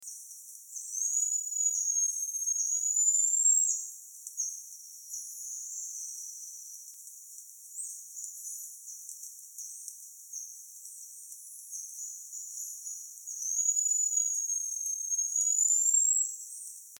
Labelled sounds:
Golden-breasted Fruiteater (Pipreola aureopectus)
- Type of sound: song
- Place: Pico Humboldt Trail, Parque Nacional Sierra Nevada, Mérida, Venezuela
- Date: 2007-01-12 06:35